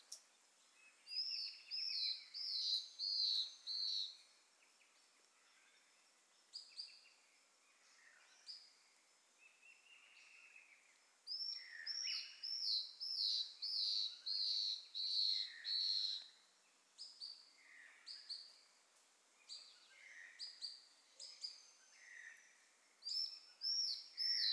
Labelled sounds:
Scaled Antbird (Drymophila squamata)
- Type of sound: song